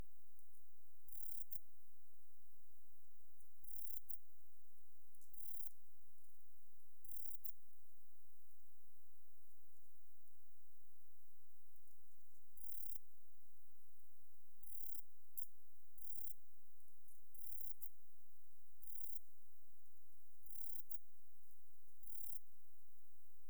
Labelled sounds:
Mediterranean Bush-cricket (Rhacocleis germanica)